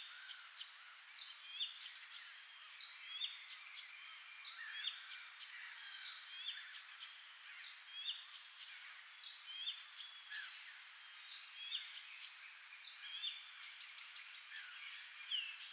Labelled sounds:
Blyth's Reed Warbler (Acrocephalus dumetorum)
- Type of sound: song